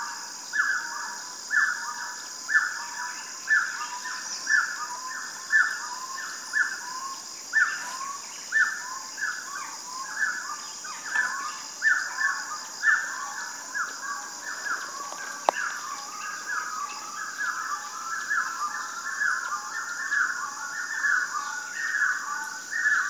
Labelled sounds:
Taiwan Partridge (Arborophila crudigularis)